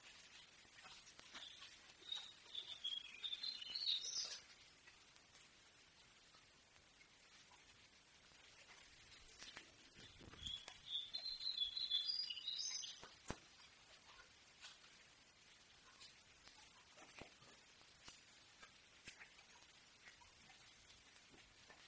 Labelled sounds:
Lesser Shortwing (Brachypteryx leucophris)
- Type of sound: call, song
- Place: Mount Kerinci, West Sumatra, Sumatra, Indonesia
- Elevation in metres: 2100
- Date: 2015-02-28 11:00